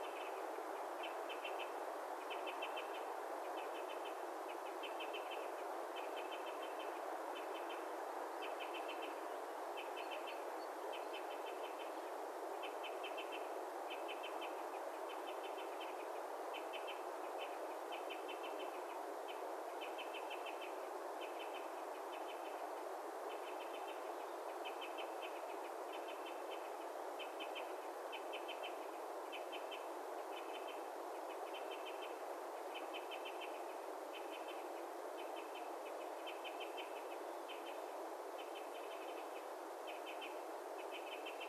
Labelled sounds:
Red Crossbill (Loxia curvirostra)
- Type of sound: call